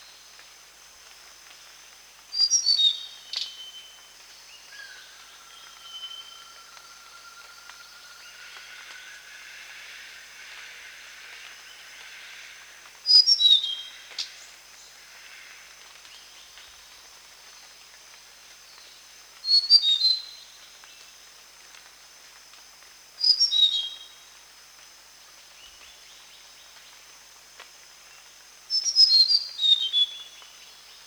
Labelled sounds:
Bornean Blue Flycatcher (Cyornis superbus)
- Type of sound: song